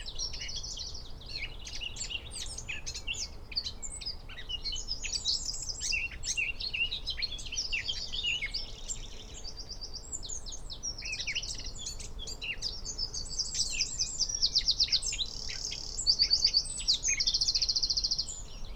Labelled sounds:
Eurasian Blackcap (Sylvia atricapilla)
- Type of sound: song